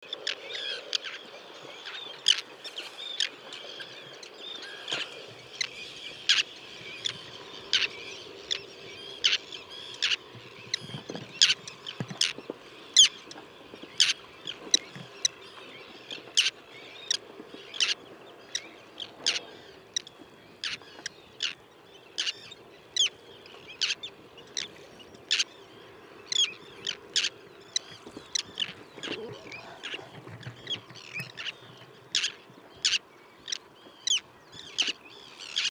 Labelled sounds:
Roseate Tern (Sterna dougallii)
- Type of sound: flight call
- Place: Waterford, Waterford, Ireland
- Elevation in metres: 0
- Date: 1999-05-20 18:00